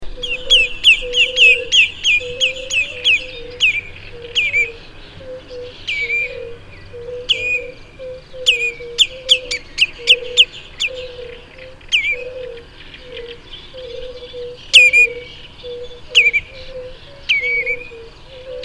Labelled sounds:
Common Redshank (Tringa totanus)
- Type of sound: call allarm
- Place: Meadows near John village (łąki koło Janówka) I, Poland
- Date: 2012-05-28 19:40